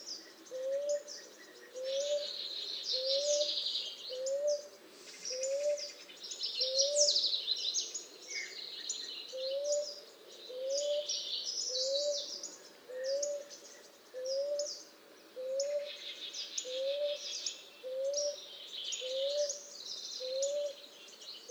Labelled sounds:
Common Ground Dove (Columbina passerina)
- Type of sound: song